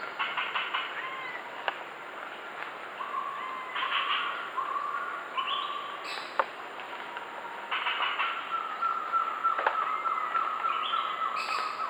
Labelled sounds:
Diard's Trogon (Harpactes diardii)
- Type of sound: song